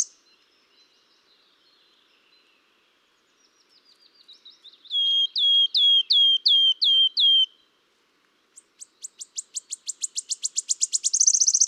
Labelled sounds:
Wood Warbler (Phylloscopus sibilatrix)
- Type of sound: song